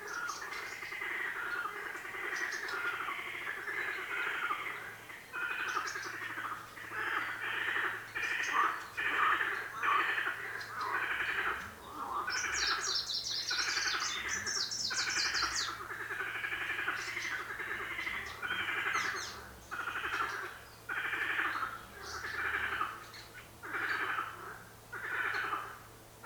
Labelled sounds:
Greenish Warbler (Phylloscopus trochiloides)
- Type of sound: song